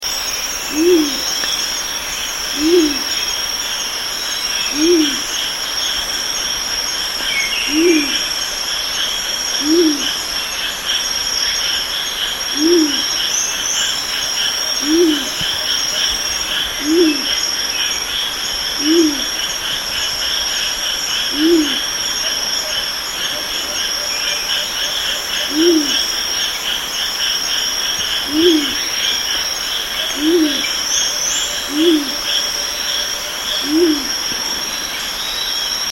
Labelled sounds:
Yellow-breasted Fruit Dove (Ptilinopus occipitalis)
- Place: Hamut Camp #1, Baliuag, Sierra Madre Mountains, Luzon, Philippines
- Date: 2009-05-16 07:00